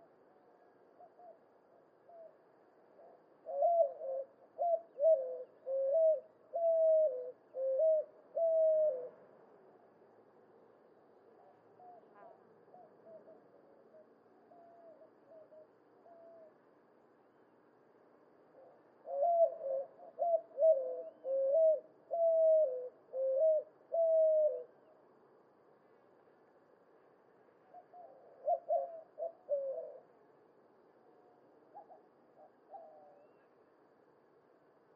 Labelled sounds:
White-winged Dove (Zenaida asiatica)
- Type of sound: song